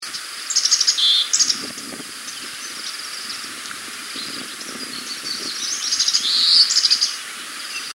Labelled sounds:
Thick-billed Weaver (Amblyospiza albifrons)
- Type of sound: song
- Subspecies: albifrons
- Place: Kruger National Park, South Africa
- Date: 2004-03-12